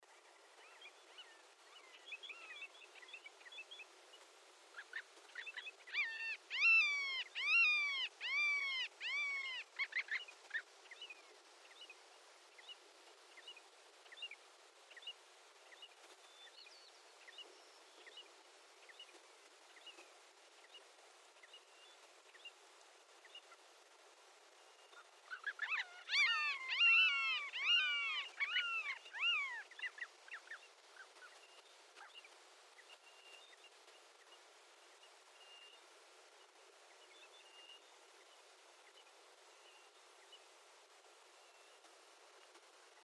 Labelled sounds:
Long-tailed Jaeger (Stercorarius longicaudus)
- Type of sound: call
- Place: Sushana Ridge, Alaska, United States
- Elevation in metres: 1211
- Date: 2012-06-11 11:07
- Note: Open, sub-alpine wet tundra habitat with intermittent 'castles' of rock outcroppings. A group of about about 10 jaegers were observed during a maintenance visit to the sound station on the previous day. Amplified by +15 dB, 7th Order Butterworth Highpass at 350 Hz, Hiss Reduction Filter with a noise floor of 25.7 dB